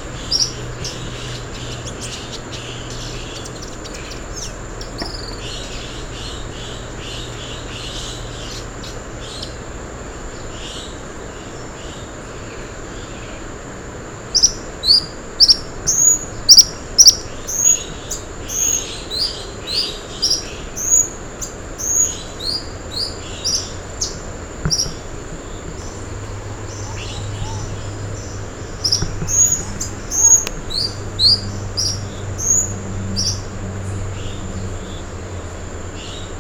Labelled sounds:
Scaly-breasted Hummingbird (Phaeochroa cuvierii)
- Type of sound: song